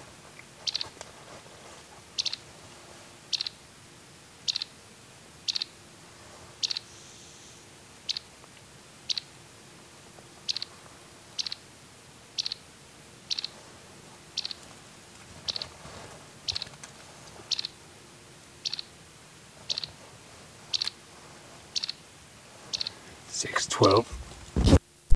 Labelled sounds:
White-throated Tyrannulet (Mecocerculus leucophrys)
- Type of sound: dawn song